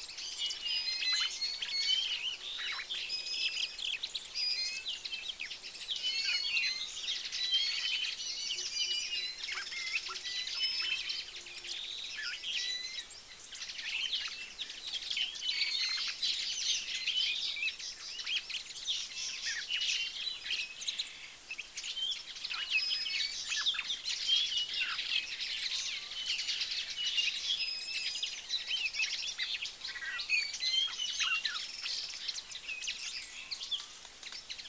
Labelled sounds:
Common Linnet (Linaria cannabina)